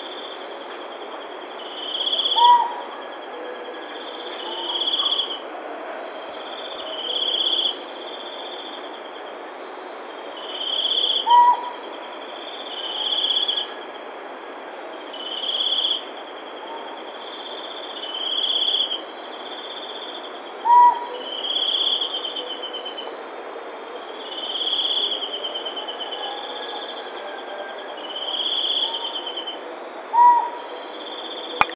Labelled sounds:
Rinjani Scops Owl (Otus jolandae)
- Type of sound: song